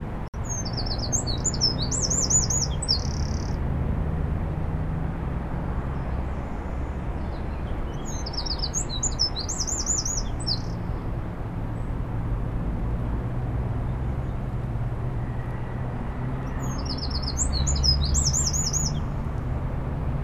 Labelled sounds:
Eurasian Wren (Troglodytes troglodytes)
- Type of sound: song
- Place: Sölden, Imst District, Tyrol, Austria
- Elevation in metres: 1700
- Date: 2014-08-01 10:40